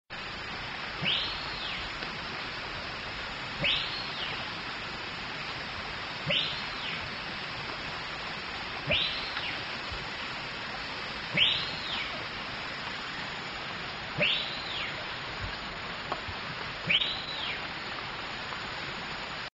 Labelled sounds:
Blue-billed Curassow (Crax alberti)
- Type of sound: alarm call
- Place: RNA El Paujil, Serrania de las Quinchas, Santander, Colombia
- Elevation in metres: 230
- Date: 2007-04-20
- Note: score for single call